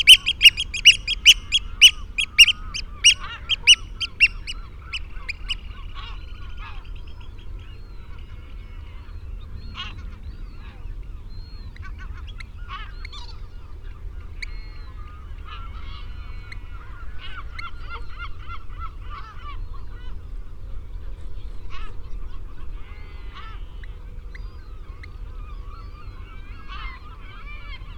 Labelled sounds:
Eurasian Oystercatcher (Haematopus ostralegus)